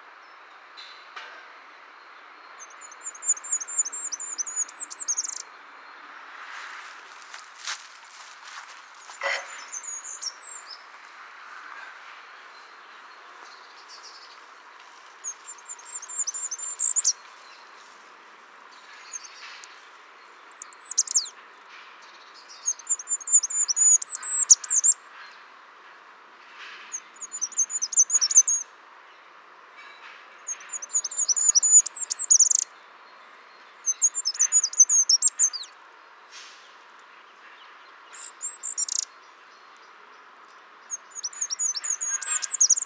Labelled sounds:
Goldcrest (Regulus regulus)
- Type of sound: song